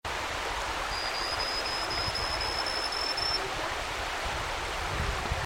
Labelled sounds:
Luzon Water Redstart (Phoenicurus bicolor)
- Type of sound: song
- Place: Luzon; Mt. Polis, Philippines
- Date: 2010-04-12
- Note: Previously published on AVoCet as AV10861. Certainty: 100%. ID determined by: seen. GPS: estimate from GPS